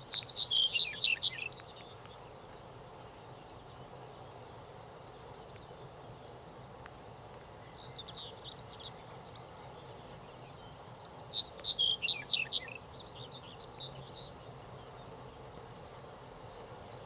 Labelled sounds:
Black-headed Bunting (Emberiza melanocephala)
- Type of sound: song